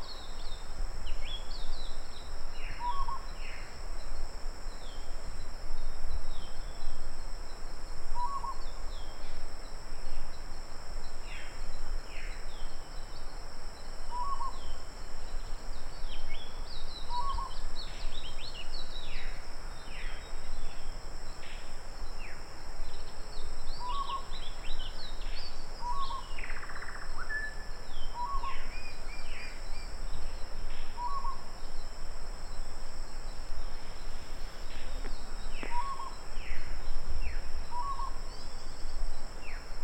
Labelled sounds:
Peaceful Dove (Geopelia placida)
- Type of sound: song